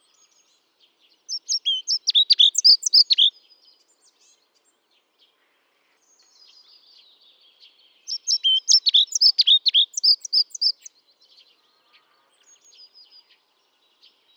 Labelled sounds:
European Pied Flycatcher (Ficedula hypoleuca)
- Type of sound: song